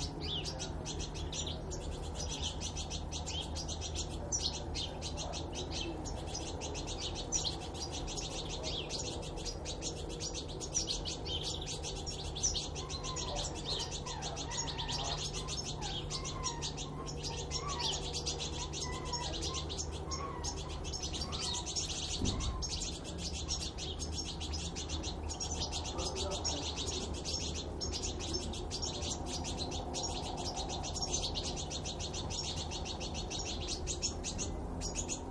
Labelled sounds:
European Goldfinch (Carduelis carduelis)